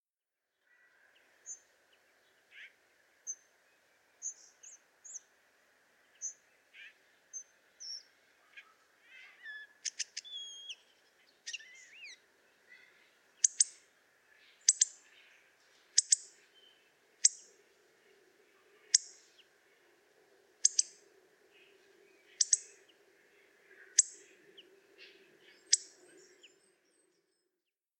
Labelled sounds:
Hawfinch (Coccothraustes coccothraustes)
- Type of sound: call, song
- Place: Estany d'Ivars-Vilasana, El Pla d'Urgell, Catalunya, Spain
- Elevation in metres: 240
- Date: 2020-01-18 10:22